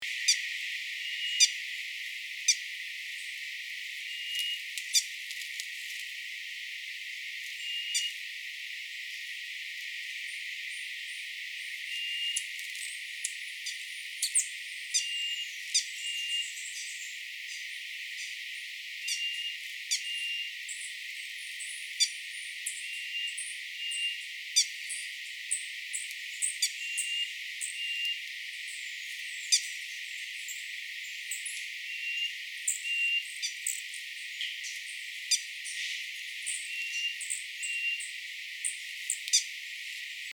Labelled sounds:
Buff-winged Starfrontlet (Coeligena lutetiae)
- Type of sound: call
- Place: Guango Lodge, Napo, Ecuador
- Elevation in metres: 2600
- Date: 2008-01-11 16:20
- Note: call from a bird at feeders; river and road noise filtered out